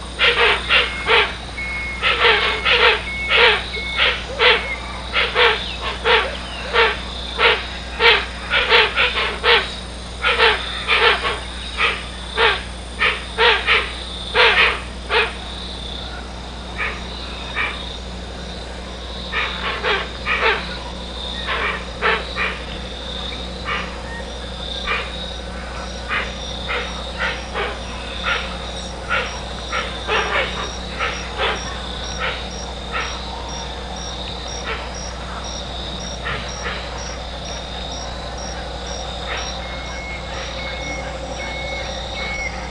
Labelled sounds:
Hoatzin (Opisthocomus hoazin)